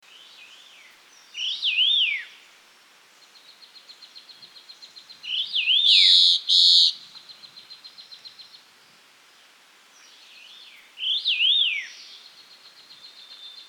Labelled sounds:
Scaly Laughingthrush (Trochalopteron subunicolor)
- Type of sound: song
- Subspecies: subunicolor
- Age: adult
- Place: Sengor, Lhuntse, Bhutan
- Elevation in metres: 2500
- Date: 2023-04-25 10:30
- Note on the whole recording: Euqaliser applied to reduce low frequency noise. Minimal editing in Spectral Layers to delete low frequency transients